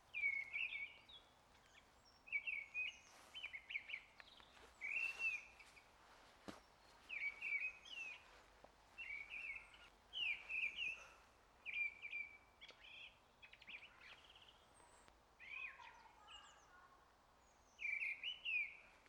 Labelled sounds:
Mistle Thrush (Turdus viscivorus)
- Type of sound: song